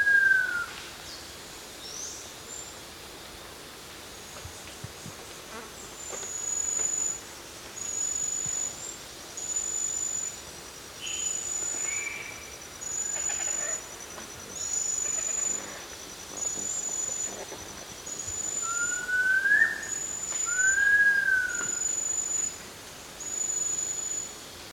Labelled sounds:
Barred Puffbird (Nystalus radiatus)
- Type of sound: song